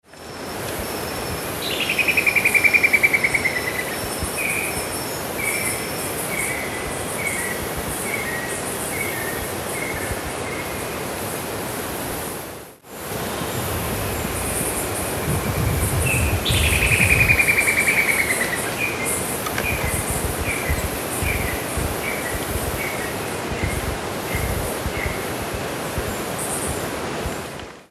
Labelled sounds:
Great Rufous Woodcreeper (Xiphocolaptes major)
- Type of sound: song
- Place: Jujuy: PN Calilegua: Aguas Negras, Argentina
- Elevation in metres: 600
- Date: 2000-02-08 20:30
- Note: Tape ref. (A 40-51)